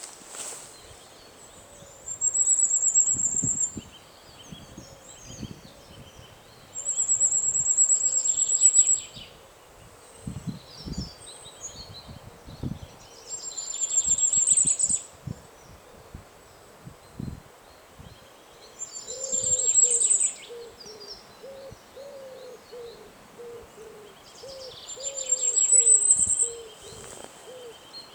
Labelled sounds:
Common Firecrest (Regulus ignicapilla)